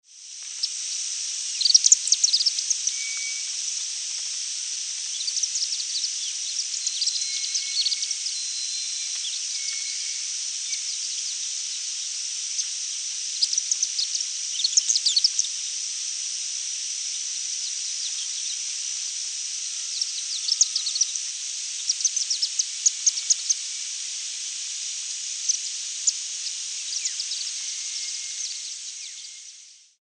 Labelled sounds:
Sick's Swift (Chaetura meridionalis)
- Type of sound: song
- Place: Acambuco, Tartagal, Salta, Argentina
- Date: 2005-03-28